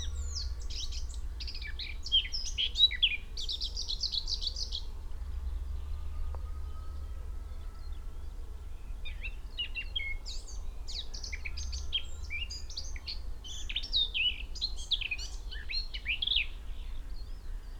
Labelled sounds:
Eurasian Blackcap (Sylvia atricapilla)
- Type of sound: song